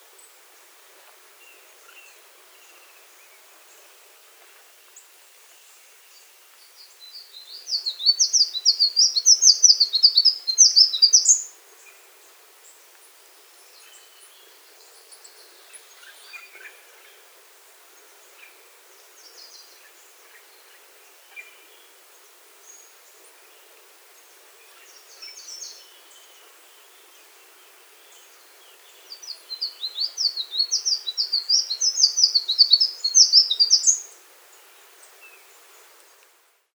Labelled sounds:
Golden-fronted Whitestart (Myioborus ornatus)
- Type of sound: song